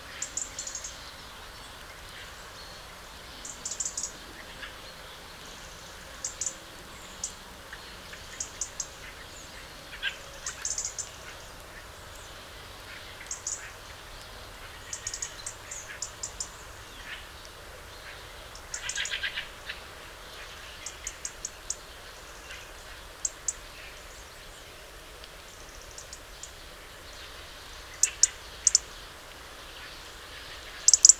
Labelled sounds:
European Robin (Erithacus rubecula)
- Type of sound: call